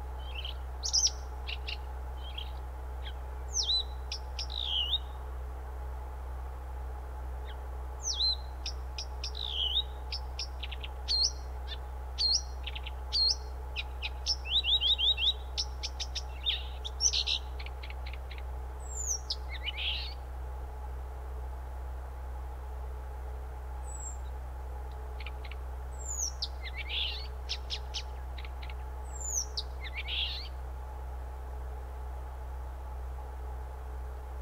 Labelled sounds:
Blyth's Reed Warbler (Acrocephalus dumetorum)